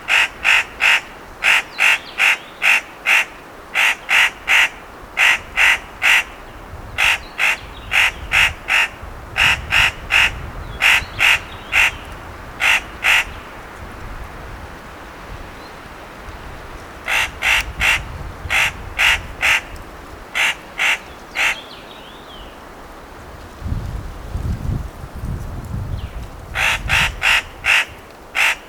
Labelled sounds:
Spotted Nutcracker (Nucifraga caryocatactes)